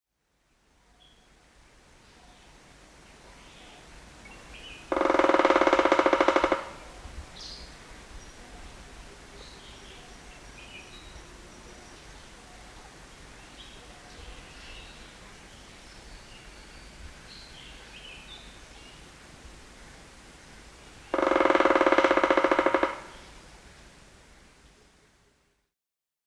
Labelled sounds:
Pale-headed Woodpecker (Gecinulus grantia)
- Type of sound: song
- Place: Seima Biodiversity Conservation Area, Cambodia
- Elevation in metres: 400